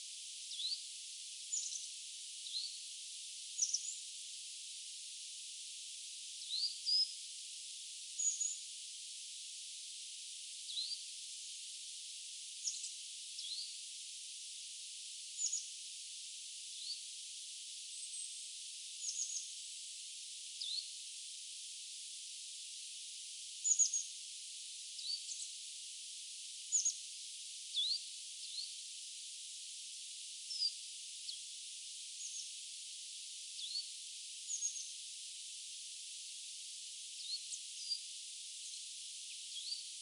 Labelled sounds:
Coal Tit (Periparus ater)
- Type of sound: call